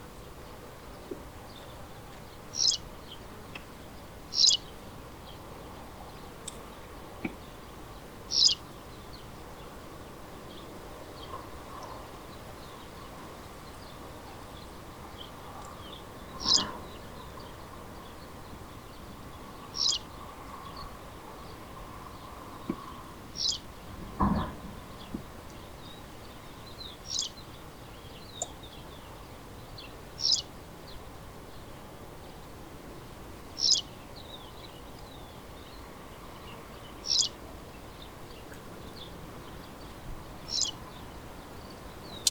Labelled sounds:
Delicate Prinia (Prinia lepida)
- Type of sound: song